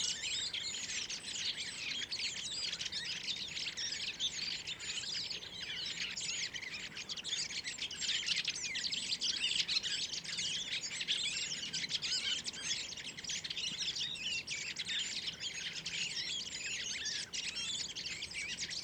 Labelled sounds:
Redwing (Turdus iliacus)